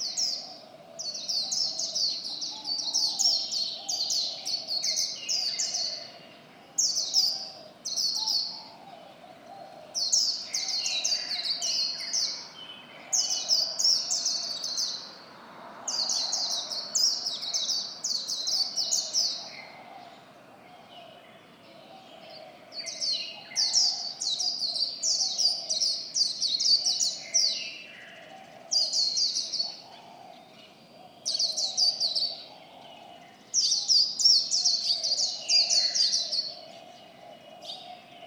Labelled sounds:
Swinhoe's White-eye (Zosterops simplex)